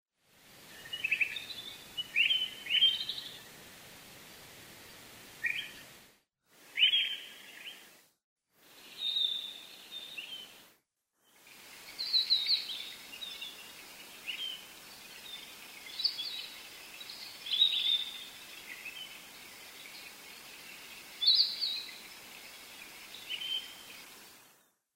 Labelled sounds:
Pine Grosbeak (Pinicola enucleator)
- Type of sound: call
- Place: Vänge-Östfora, Uppland, Sweden
- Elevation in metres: 0
- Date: 2010-11-14